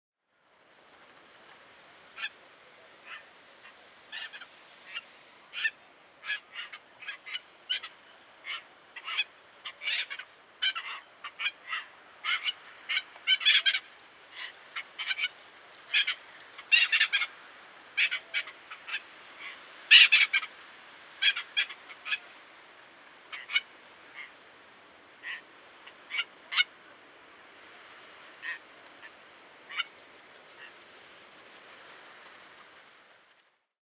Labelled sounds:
Red-tailed Tropicbird (Phaethon rubricauda)
- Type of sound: call
- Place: Nosy Ve, Toliara, Madagascar
- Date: 2012-10-18 10:00
- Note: Calls coming from a nest after an adult landed there